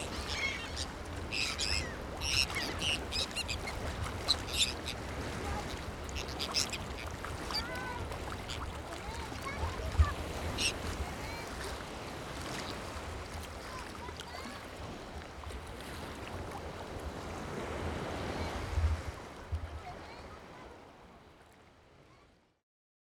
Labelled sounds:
Cabot's Tern (Thalasseus acuflavidus)